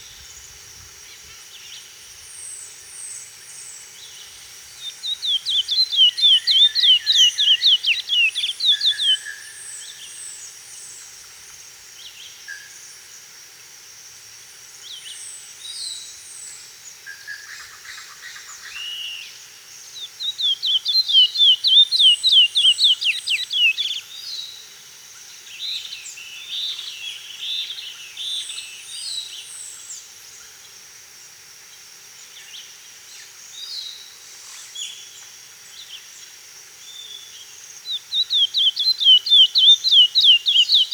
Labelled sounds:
Chestnut-bellied Seed Finch (Sporophila angolensis)
- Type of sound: song